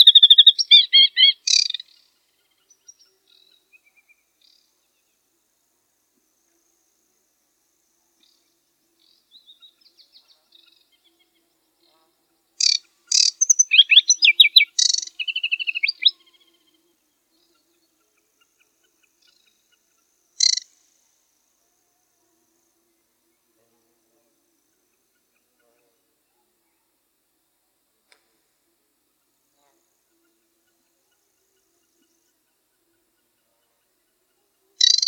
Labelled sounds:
Aquatic Warbler (Acrocephalus paludicola)
- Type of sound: song